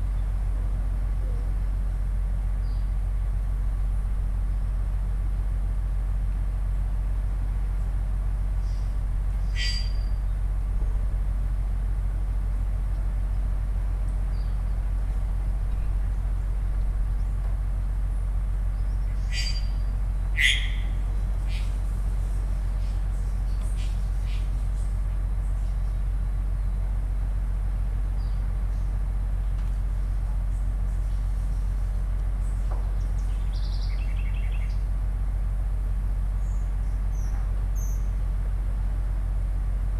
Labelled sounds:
Three-wattled Bellbird (Procnias tricarunculatus)
- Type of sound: song